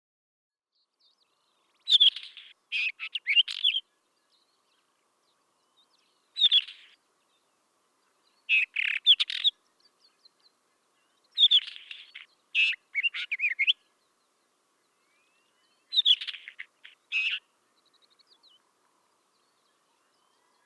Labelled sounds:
Capped Wheatear (Oenanthe pileata)
- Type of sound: song
- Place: South of Lambert's Bay, Western Cape, South Africa
- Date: 2017-09-24 08:00